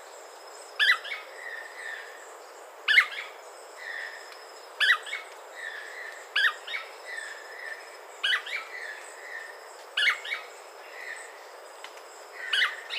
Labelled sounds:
Blue Manakin (Chiroxiphia caudata)